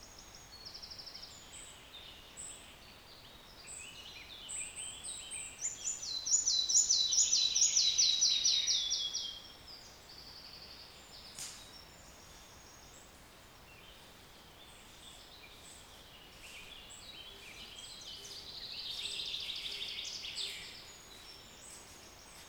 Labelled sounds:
Red-breasted Flycatcher (Ficedula parva)
- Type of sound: song